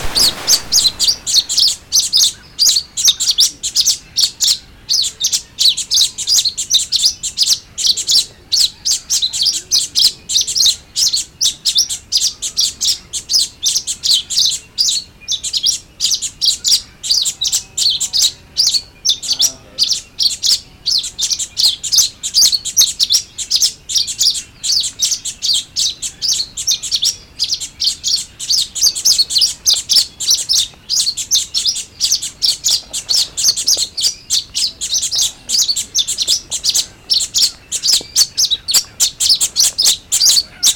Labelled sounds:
Santa Marta Warbler (Myiothlypis basilica)
- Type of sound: song
- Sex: female, male
- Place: San Lorenzo road, Santa Marta mountains, Magdalena, Colombia
- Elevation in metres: 2200
- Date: 2016-04-04 07:00